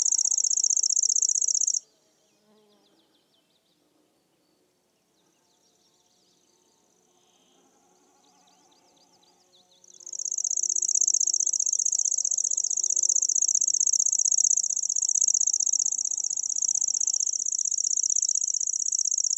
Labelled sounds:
Lanceolated Warbler (Locustella lanceolata)
- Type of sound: song